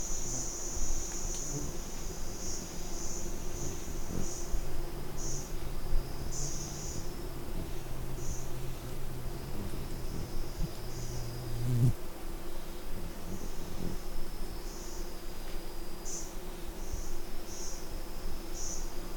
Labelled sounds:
Rufous-vented Whitetip (Urosticte ruficrissa)
- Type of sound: humming (wing beats)
- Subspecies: intermedia
- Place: Unnamed ridge-line, Alto Biabo District, Bellavista Province, San Martin, Peru
- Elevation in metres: 1800
- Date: 2016-09-14 11:00
- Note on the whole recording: Individual male seen hawking tiny insects from an exposed perch within tree canopy of relatively stunted ridge-line forest approx. 8 m from ground. Returned to perch multiple times before flying off. Identified by violet breast band as representative of 'intermedia' described by Taczanowski